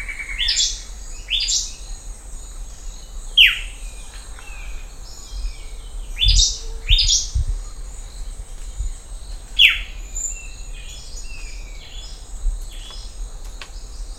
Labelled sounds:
Riverside Wren (Cantorchilus semibadius)
- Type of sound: song